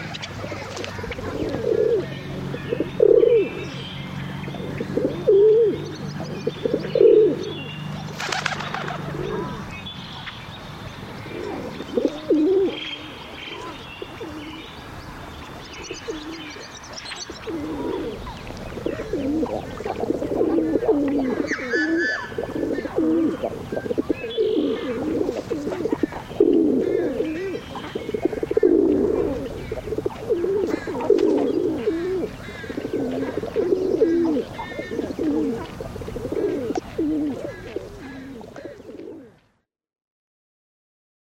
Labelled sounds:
Rock Dove (Columba livia)
- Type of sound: call